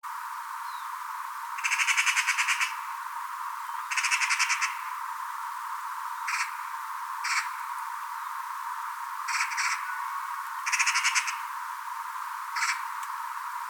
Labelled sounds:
Eurasian Magpie (Pica pica)
- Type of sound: alarm call, call
- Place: Cheboksary, gorod Cheboksary, Республика Чувашская - Чувашия, Russian Federation
- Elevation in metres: 190
- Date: 2014-10-30 10:30